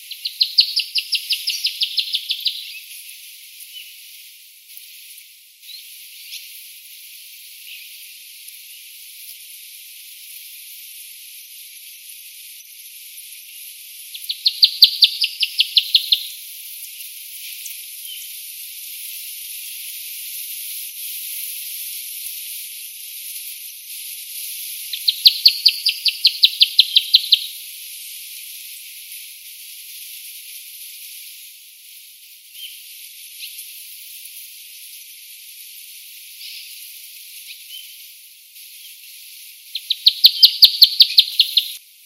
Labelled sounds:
Chaco Earthcreeper (Tarphonomus certhioides)
- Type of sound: song
- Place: Cerro Colorado, Tulumba, Córdoba, Argentina
- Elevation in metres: 500
- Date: 2023-08-05 17:30